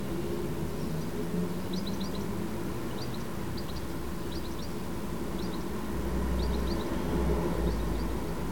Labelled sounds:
European Goldfinch (Carduelis carduelis)
- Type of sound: flight call
- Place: Great Britain (near Highbridge), Somerset, England, United Kingdom
- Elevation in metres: 10
- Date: 2021-05-09 05:38